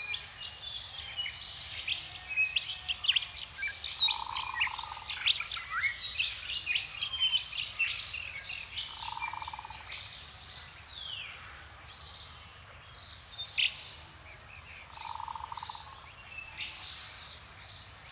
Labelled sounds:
Rufous Songlark (Cincloramphus mathewsi)
- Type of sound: song